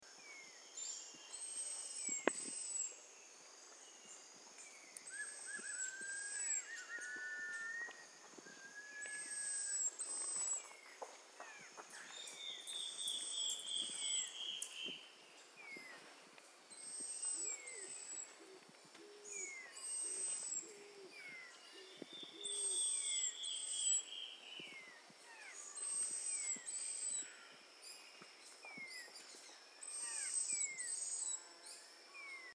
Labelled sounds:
Masked Tanager (Stilpnia nigrocincta)
- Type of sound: song
- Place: Ridge about 40-50km from Atalaya by road., Peru
- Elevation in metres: 1100
- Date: 2013-09-26 06:53